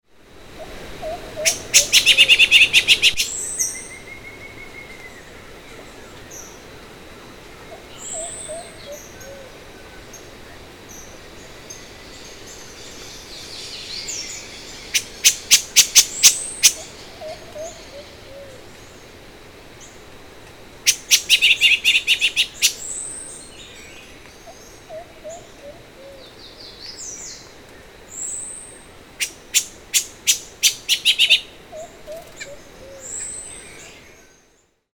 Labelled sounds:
Red-crowned Ant Tanager (Habia rubica)
- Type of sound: call, song
- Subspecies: bahiae
- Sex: male, uncertain
- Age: adult
- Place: RPPN Serra Bonita, Camacan-BA, Bahia, Brazil
- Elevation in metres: 800
- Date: 2020-08-02 13:30